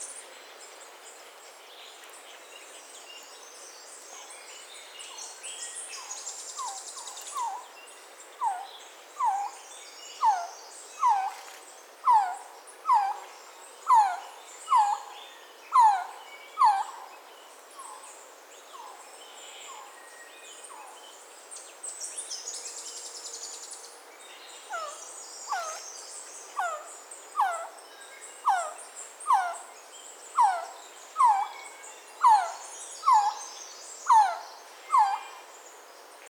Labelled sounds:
Resplendent Quetzal (Pharomachrus mocinno)
- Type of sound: song